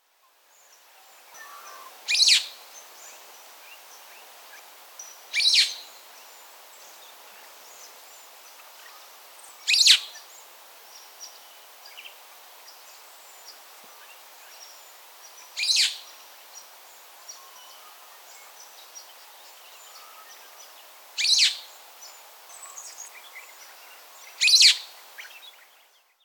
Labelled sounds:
White-bellied Cuckooshrike (Coracina papuensis)
- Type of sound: call
- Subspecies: robusta
- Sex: male
- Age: adult
- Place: Maddock Fauna Park (near Joanna), Naracoorte Lucindale Council, South Australia, Australia
- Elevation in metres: 90
- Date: 2021-02-06 09:19
- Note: This species was not easy to locate in the high canopy until I heard its characteristic song which then made it easier to track down. The bird remained in the canopy for some time and sang regularly. Edit: Highpass filter 250hrz to 12db. Normalization -3db